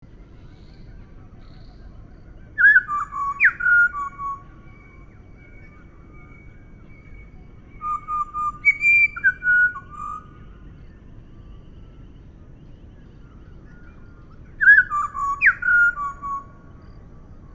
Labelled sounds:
Pied Butcherbird (Cracticus nigrogularis)
- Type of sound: song
- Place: Noosa Heads, Queensland, Australia
- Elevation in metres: 10
- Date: 2011-10-25 04:30